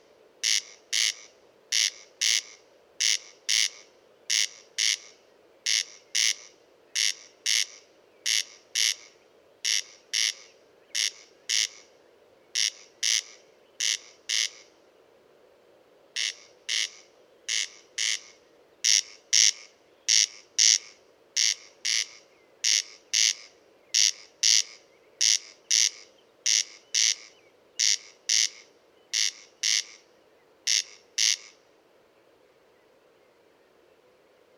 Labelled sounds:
Corn Crake (Crex crex)
- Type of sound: song